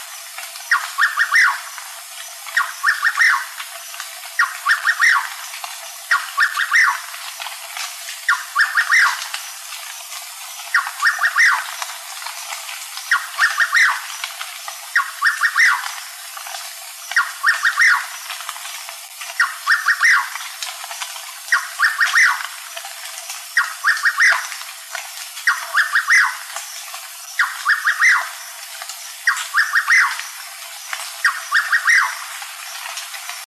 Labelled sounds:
Rufous Nightjar (Antrostomus rufus)
- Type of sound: song